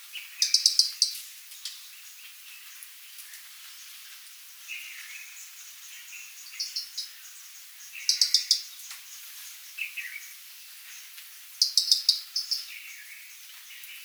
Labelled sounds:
Tickell's Blue Flycatcher (Cyornis tickelliae)
- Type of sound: call